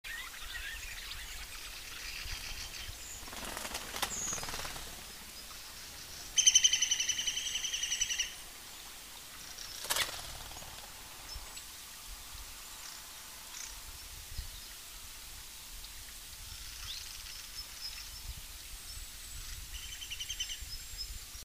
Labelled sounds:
Iberian Green Woodpecker (Picus sharpei)
- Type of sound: alarm call, song
- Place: cortijo los quejigares, sierra de las nieves, málaga, andalucía, Spain
- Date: 2016-02-02
- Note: Llamada de alarma tal vez por el ataque de una rapaz, también se oyen los zorzales alirrojos huyendo. Grabación obtenida por audiotrampeo cerca de un pequeño manantial de media montaña rodeado de un bosquete disperso de espinos majuelos parasitados por muérdago y pinsapos